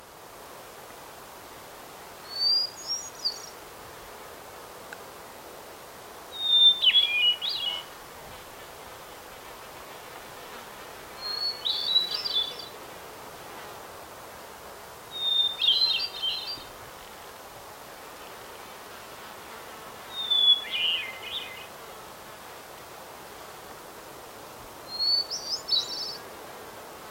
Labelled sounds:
Hermit Thrush (Catharus guttatus)
- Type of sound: song
- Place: Piegan Pass Trail, GNP, Glacier County, Montana, United States
- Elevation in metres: 2200
- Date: 2017-07-09 13:00